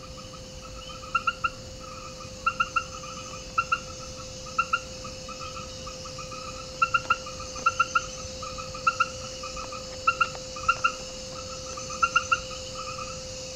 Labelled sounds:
Boana cinerascens